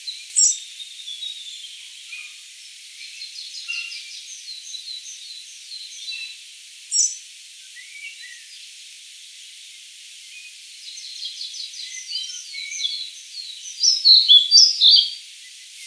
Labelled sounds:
European Pied Flycatcher (Ficedula hypoleuca)
- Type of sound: call, song
- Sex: male
- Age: adult
- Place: Wyre Forest, Worcestershire, England, United Kingdom
- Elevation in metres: 80
- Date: 2021-04-30 13:00